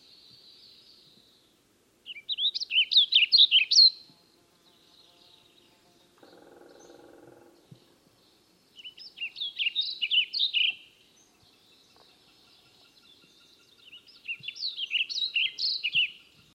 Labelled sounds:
Warbling Vireo (Vireo gilvus)
- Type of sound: song